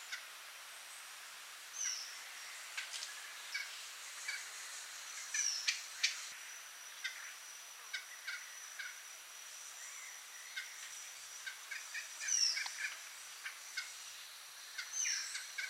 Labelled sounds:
Red-crowned Ant Tanager (Habia rubica)